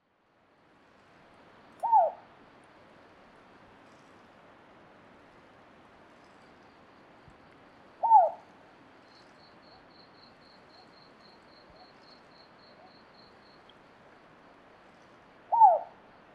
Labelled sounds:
Collared Scops Owl (Otus lettia)
- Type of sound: song
- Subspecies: lettia
- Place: Nam Pien Yorla Pa, Phou Khao Khouay NP, Vientiane Prefecture, Laos
- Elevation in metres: 460
- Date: 2024-02-18 05:45
- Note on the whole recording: Same as XC876438 and XC876439